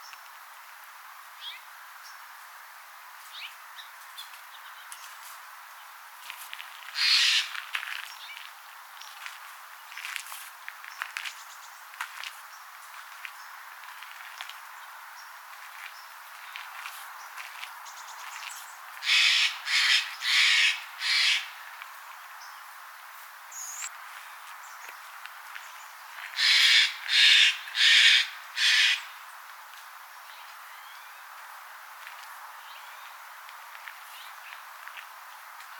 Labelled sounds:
Steller's Jay (Cyanocitta stelleri)
- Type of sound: call
- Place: Saanich (near Victoria), Capital, British Columbia, Canada
- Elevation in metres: 20
- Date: 2023-02-11 09:00